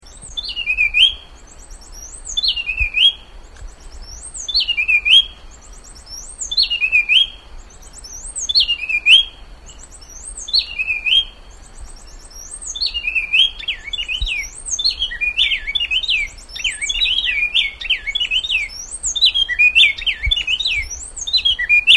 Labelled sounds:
Grey-breasted Wood Wren (Henicorhina leucophrys)
- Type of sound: call, song, short songs. calls. song
- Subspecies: boliviana
- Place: Old road Cochabamba - Villa Tunari; Carrasco NP, Cochabamba, Bolivia
- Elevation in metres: 450
- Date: 1997-10-01 16:08
- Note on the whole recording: At 2055 m